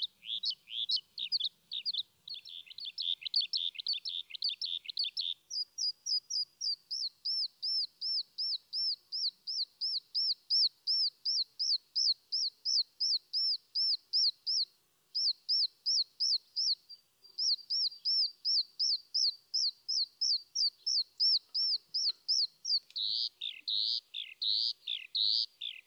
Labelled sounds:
Oriental Skylark (Alauda gulgula)
- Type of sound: song